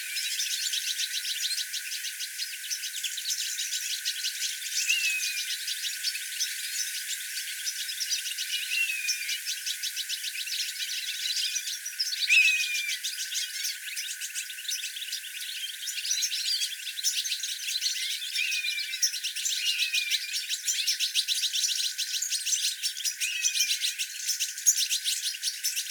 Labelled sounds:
European Goldfinch (Carduelis carduelis)
- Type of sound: call